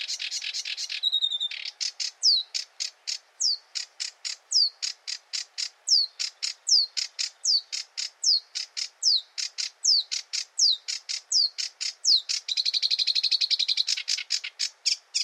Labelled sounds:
Sedge Warbler (Acrocephalus schoenobaenus)
- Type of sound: song